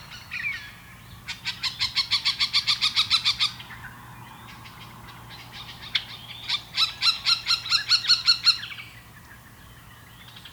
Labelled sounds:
Purple-gaped Honeyeater (Lichenostomus cratitius)